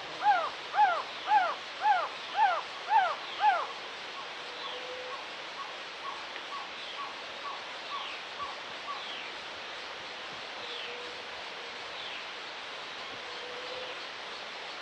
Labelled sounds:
Black-tailed Trogon (Trogon melanurus)
- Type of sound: song